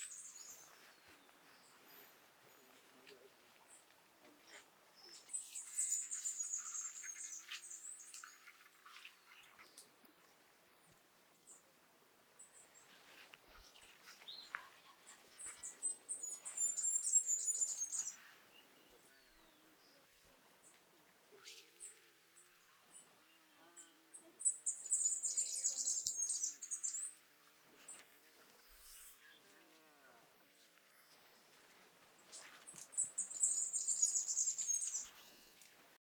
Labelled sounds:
Masked Flowerpiercer (Diglossa cyanea)
- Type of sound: song